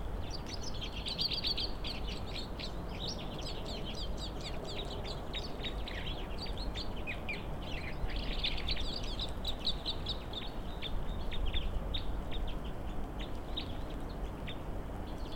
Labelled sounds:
Two-barred Crossbill (Loxia leucoptera)
- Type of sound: song